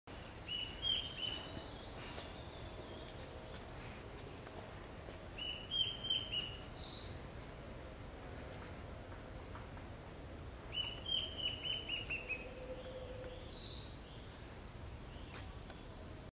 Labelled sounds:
Parker's Antbird (Cercomacroides parkeri)
- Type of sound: song
- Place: Pereira, Pereira, Risaralda, Colombia
- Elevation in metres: 1500
- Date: 2018-10-10 08:00
- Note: Jardín Botánico UTP Sucesión secundaria, arboles grandes y arbustos medianos y pequeños con bejucos